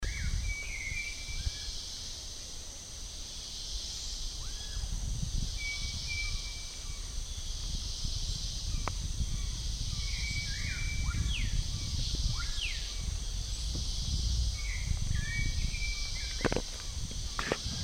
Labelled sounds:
Striped Cuckoo (Tapera naevia)
- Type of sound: song
- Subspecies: excellens
- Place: Parque Eco-Arqueológico Los Naranjos, Santa Cruz de Yojoa, Cortés, Honduras
- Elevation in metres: 650
- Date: 2015-07-20 10:30